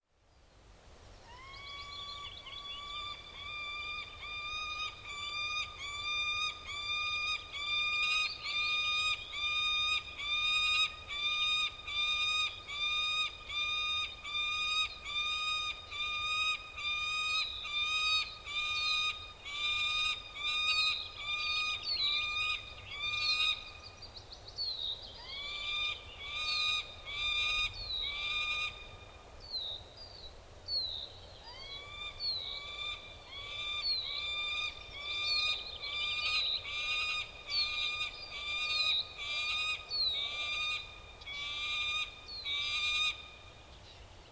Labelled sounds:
Peregrine Falcon (Falco peregrinus)
- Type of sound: call
- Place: Lycksele Municipality, Västerbottens län, Sweden
- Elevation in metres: 220
- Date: 2020-06-19 10:00